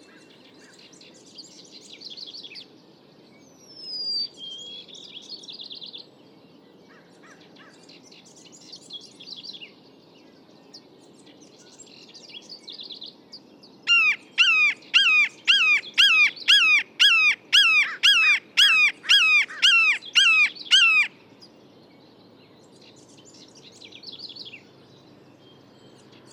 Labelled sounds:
Red-shouldered Hawk (Buteo lineatus)
- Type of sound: call